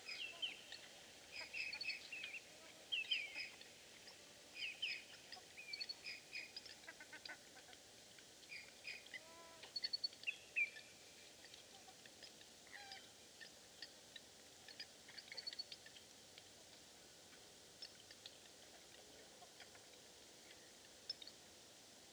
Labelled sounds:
Common Greenshank (Tringa nebularia)